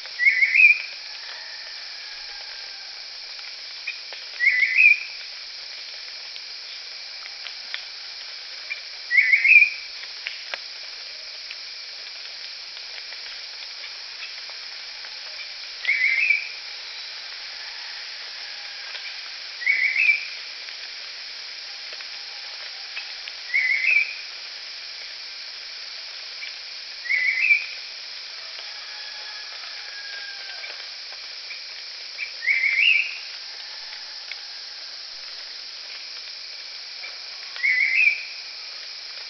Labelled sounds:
Philippine Bulbul (Hypsipetes philippinus)
- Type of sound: song